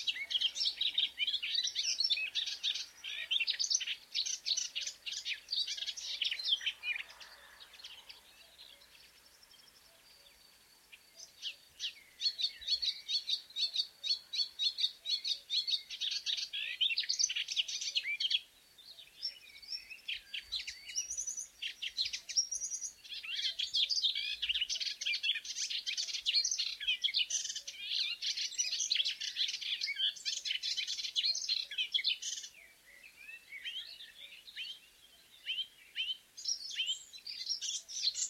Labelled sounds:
Melodious Warbler (Hippolais polyglotta)
- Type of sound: song